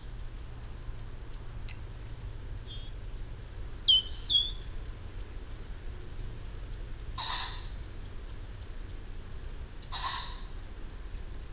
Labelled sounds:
European Robin (Erithacus rubecula)
- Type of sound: song